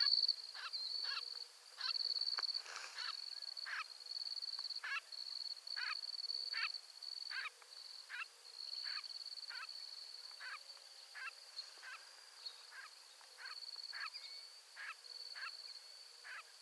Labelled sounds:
Wilson's Snipe (Gallinago delicata)